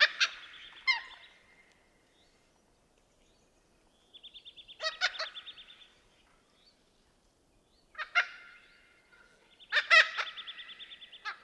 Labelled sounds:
Maroon-fronted Parrot (Rhynchopsitta terrisi)
- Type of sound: call